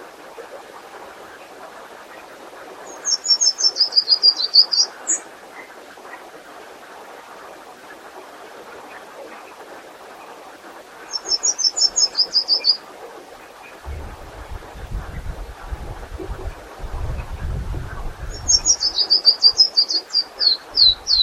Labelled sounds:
Semicollared Flycatcher (Ficedula semitorquata)
- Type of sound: song